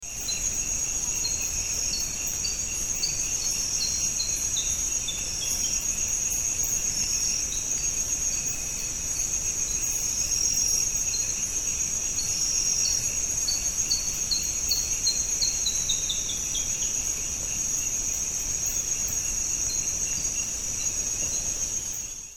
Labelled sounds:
Olive Sunbird (Cyanomitra olivacea)
- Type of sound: song
- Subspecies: cephaelis
- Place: Forêt d'Ebogo, Nyong-et-So, Cameroon
- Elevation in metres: 650
- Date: 2012-12-15 17:45